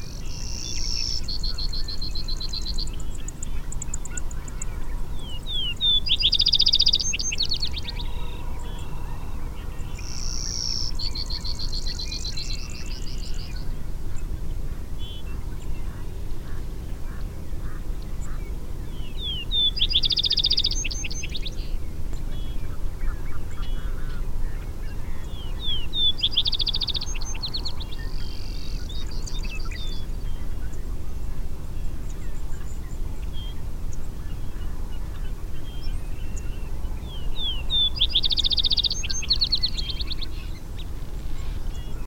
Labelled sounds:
Vesper Sparrow (Pooecetes gramineus)
- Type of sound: song